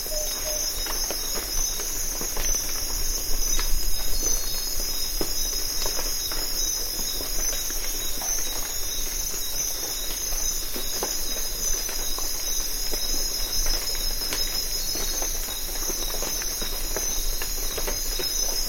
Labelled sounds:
Tawny-bellied Screech Owl (Megascops watsonii)
- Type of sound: song